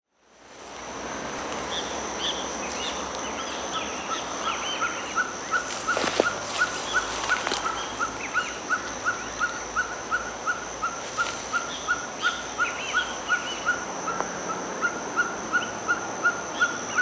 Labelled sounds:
Ferruginous Pygmy Owl (Glaucidium brasilianum)
- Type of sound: song
- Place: Tehuantepec, Tehuantepec, Oaxaca, Mexico
- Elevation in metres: 40
- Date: 2022-11-22 6:23
- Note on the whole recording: Natural vocalization from large thick leafy tree at edge of property